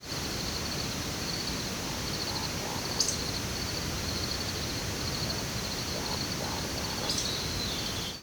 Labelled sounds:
Eurasian Woodcock (Scolopax rusticola)
- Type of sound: song
- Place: Geishouse, Haut-Rhin, Grand Est, France
- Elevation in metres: 850
- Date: 2019-06-01 04:00